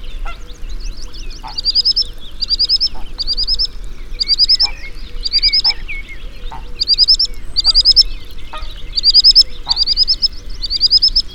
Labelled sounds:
Common Sandpiper (Actitis hypoleucos)